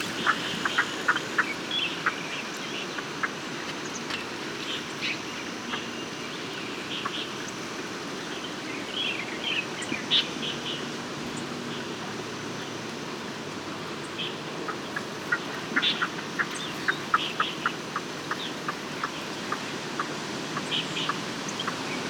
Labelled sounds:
White-breasted Waterhen (Amaurornis phoenicurus)
- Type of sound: call
- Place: Dongyin Vegetation Garden, Taiwan
- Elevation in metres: 20
- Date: 2021-04-18 08:00